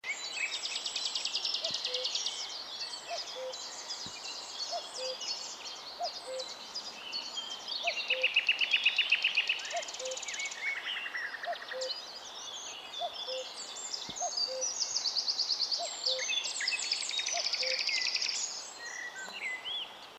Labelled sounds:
Common Cuckoo (Cuculus canorus)
- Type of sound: song
- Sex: male
- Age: adult
- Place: Leverkusen. Wupperaue zwischen Rheindorf und Gut Reuschenberg., Germany
- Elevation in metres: 40
- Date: 2022-05-07 10:37